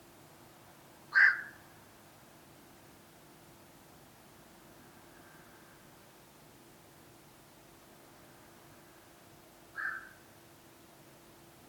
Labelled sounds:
Black-crowned Night Heron (Nycticorax nycticorax)
- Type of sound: Nocturnal flight call, flight call
- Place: Châlons-en-Champagne, Marne, Grand Est, France
- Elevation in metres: 90
- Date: 2019-04-02 01:00